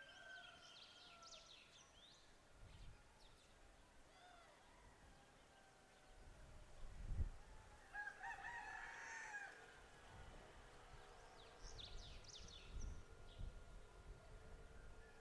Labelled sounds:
House Bunting (Emberiza sahari)
- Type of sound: song